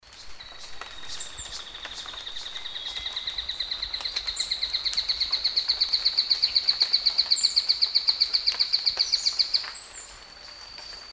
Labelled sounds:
Silvery-fronted Tapaculo (Scytalopus argentifrons)
- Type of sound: call
- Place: Panama Cerro Santiago, Comarca Ngäbe-Buglé, Panama
- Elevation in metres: 1600
- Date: 2011-06-24